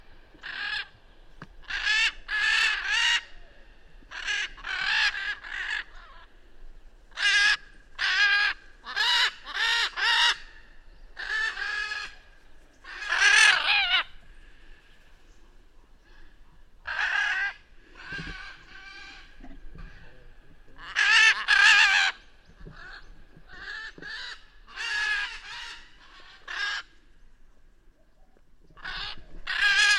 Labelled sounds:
Military Macaw (Ara militaris)
- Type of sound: call
- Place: canyon del sabino Santa María Tecomavaca, Santa María Tecomavaca, Oaxaca, Mexico
- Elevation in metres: 650
- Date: 2017-07-04 08:30
- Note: wildtronics mono amplified DR05 audacity AuFilter and normalized -3db